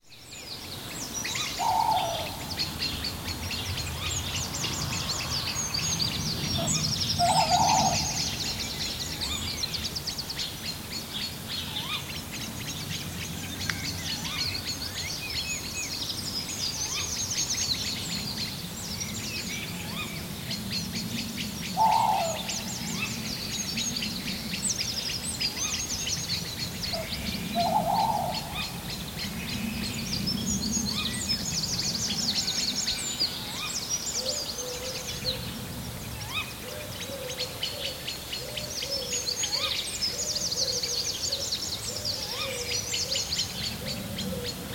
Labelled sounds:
Tawny Owl (Strix aluco)
- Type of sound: call
- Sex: female, male
- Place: São João (near Abrantes), Abrantes, Santarém District, Portugal
- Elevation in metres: 170
- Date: 2016-02-07 07:00
- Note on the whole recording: Couple in duet at dawn